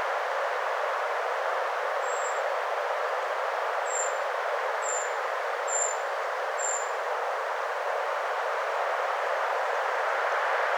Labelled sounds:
Eurasian Treecreeper (Certhia familiaris)